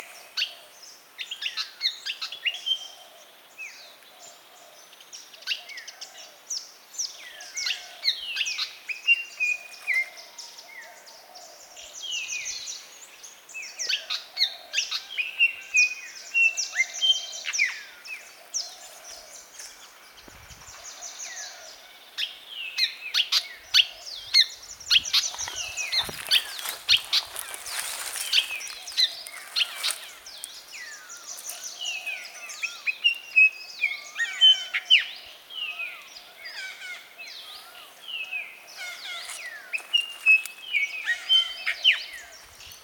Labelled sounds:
White-browed Fantail (Rhipidura aureola)
- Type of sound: Song
- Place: Sabsadao Station, Thablan National Park, Thailand
- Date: 2020-01-05 08:07